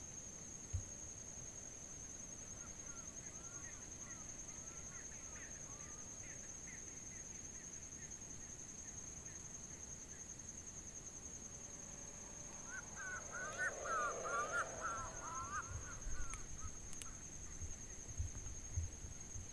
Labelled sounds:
Giant Snipe (Gallinago undulata)
- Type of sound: song, ground song, display song
- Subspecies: undulata
- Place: Moucaya, Iracoubo, Arrondissement of Cayenne, French Guiana
- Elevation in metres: 0
- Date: 2021-01-18 05:00